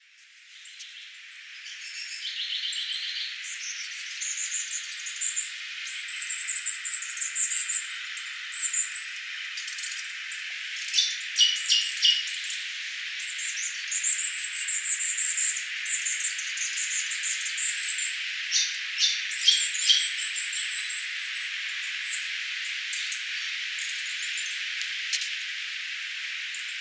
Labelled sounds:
Lovely Fairywren (Malurus amabilis)
- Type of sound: song
- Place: Mangrove Boardwalk, Cairns Qld, Australia
- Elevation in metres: 0
- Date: 2022-08-08 09:15